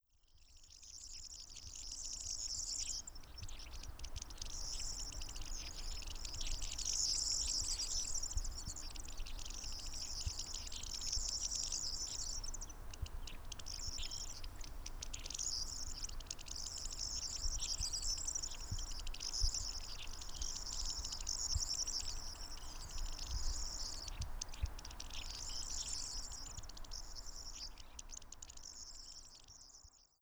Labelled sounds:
Corn Bunting (Emberiza calandra)
- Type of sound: song
- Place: Emek HaMayanot (near Meirav), Yizrael, North District, Israel
- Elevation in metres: 200
- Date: 2023-01-18 16:00